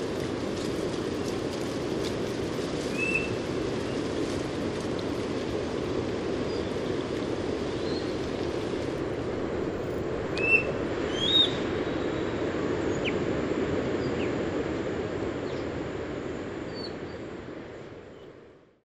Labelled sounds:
Samoan Starling (Aplonis atrifusca)
- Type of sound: song